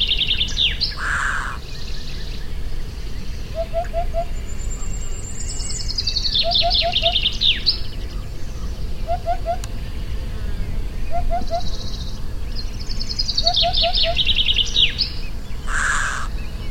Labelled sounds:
Eurasian Hoopoe (Upupa epops)